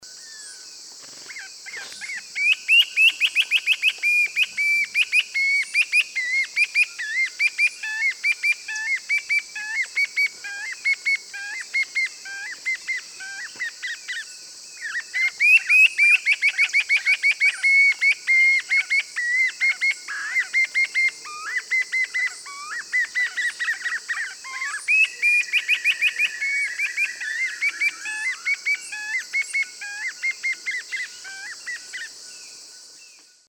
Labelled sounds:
Brown-banded Puffbird (Notharchus ordii)
- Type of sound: duet, song
- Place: Borba, Amazonas, Brazil
- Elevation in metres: 30
- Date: 2004-08-11 16:10